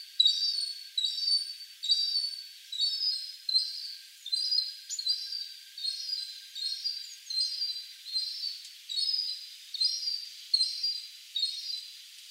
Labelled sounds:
Lesser Black-backed Gull (Larus fuscus)
- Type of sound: begging call